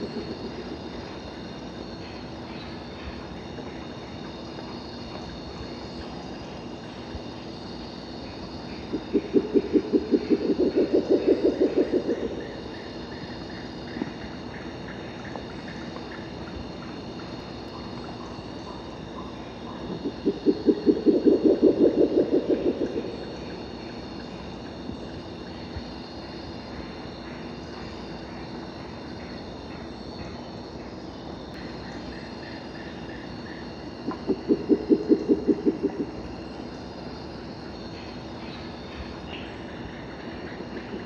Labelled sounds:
Spectacled Owl (Pulsatrix perspicillata)
- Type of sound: song